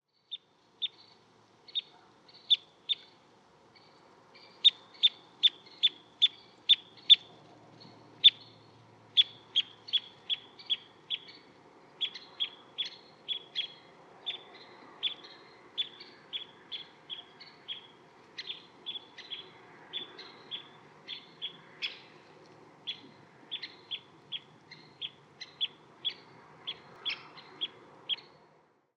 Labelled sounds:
Parrot Crossbill (Loxia pytyopsittacus)
- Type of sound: call
- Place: Kåddis, Umeå, Västerbottens län, Sweden
- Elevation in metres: 60
- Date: 2023-10-01 15:30
- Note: SNR 56dB (ISO/ITU). Call type N21